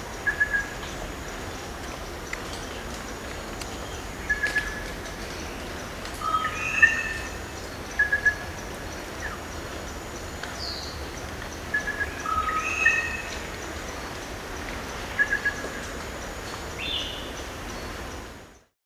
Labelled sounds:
Rufous Treepie (Dendrocitta vagabunda)
- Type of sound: song